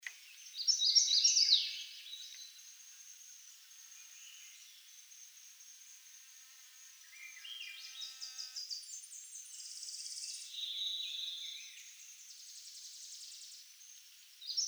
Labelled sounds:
Magnolia Warbler (Setophaga magnolia)
- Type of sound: song
- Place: Beaver Lake Recreation Site, Liard Highway Km 10, British Columbia, Canada
- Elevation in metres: 550
- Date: 2014-06-14 19:30